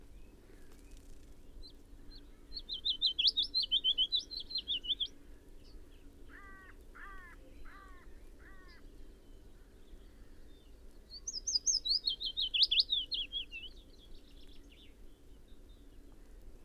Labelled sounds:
Willow Warbler (Phylloscopus trochilus)
- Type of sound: song
- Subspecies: trochilus
- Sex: male
- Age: adult
- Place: Ryedale District (near Helperthorpe), North Yorkshire, England, United Kingdom
- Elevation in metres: 80
- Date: 2020-05-01 06:21
- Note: Willow warbler song ... dpa 4060s in parabolic to MioxPre3 ... not edited ... background noise